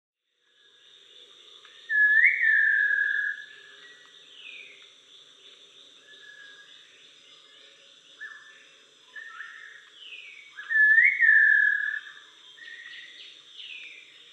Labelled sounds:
Large Wren-Babbler (Turdinus macrodactylus)
- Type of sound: song
- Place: Yong trail. Taman Negara, Pahang, Malaysia
- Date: 2014-06-02 10:30